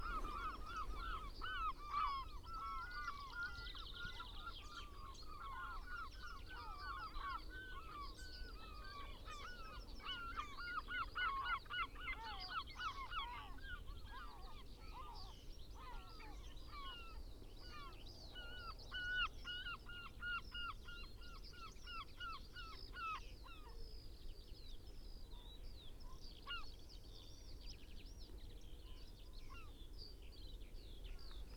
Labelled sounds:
European Herring Gull (Larus argentatus)
- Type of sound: call, flight call
- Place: Ryedale District (near West Heslerton), North Yorkshire, England, United Kingdom
- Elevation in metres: 170
- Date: 2017-04-09 08:03
- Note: Herring gull calls ... not filtered ... parabolic ... background noise